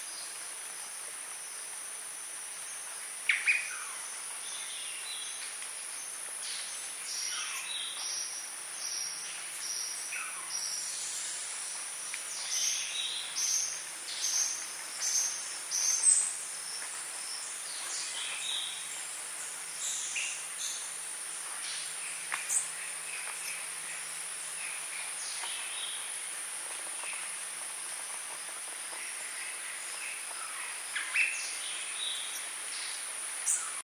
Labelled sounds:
Brownish Elaenia (Elaenia pelzelni)
- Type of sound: call